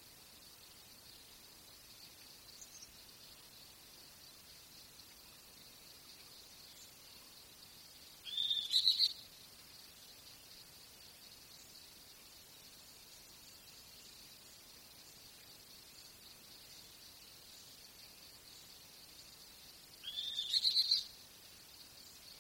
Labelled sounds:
Spot-necked Babbler (Stachyris strialata)